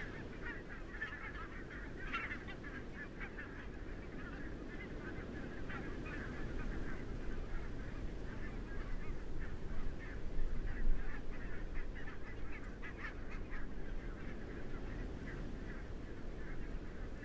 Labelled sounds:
Barnacle Goose (Branta leucopsis)